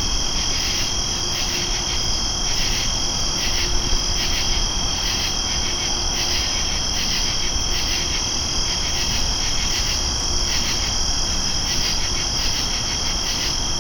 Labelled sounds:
Pine Tree Cricket (Oecanthus pini)
- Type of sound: calling song